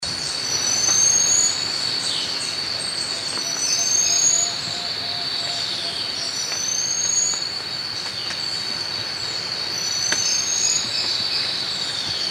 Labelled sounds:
Black-streaked Puffbird (Malacoptila fulvogularis)
- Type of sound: song
- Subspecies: fulvogularis
- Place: Napo: km 3 Narupa-Loreto road, Ecuador
- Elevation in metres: 1250
- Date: 1996-08-28 6:13